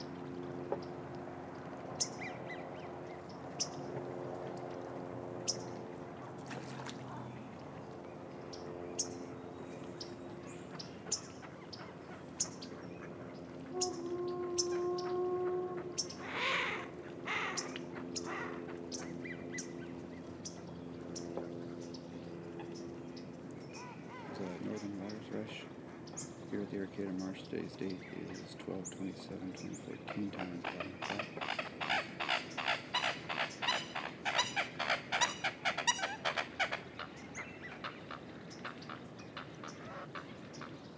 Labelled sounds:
Northern Waterthrush (Parkesia noveboracensis)
- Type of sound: call
- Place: Arcata, Humboldt County, California, United States
- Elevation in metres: 10
- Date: 2014-12-27 11:00
- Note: This Northern Waterthrush gives 9 irregularly spaced calls before it takes flight and begins to call more rapidly